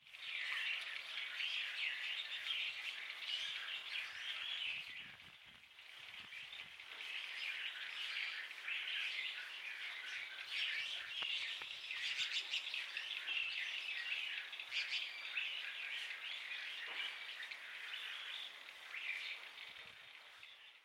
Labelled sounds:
Yellow-billed Shrike (Corvinella corvina)
- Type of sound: call
- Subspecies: corvina
- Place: Bamako rive droite, Mali
- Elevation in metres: 320
- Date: 2015-04-10 07:30
- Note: 3-4 birds chattering, then flying off